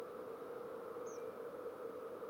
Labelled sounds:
Tree Pipit (Anthus trivialis)
- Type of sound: nocturnal flight call
- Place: El Prat de Llobregat (Barcelona), Catalunya, Spain
- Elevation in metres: 0
- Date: 2019-09-24 03:30
- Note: A single call from a migrating Tree Pipit over an urban apartment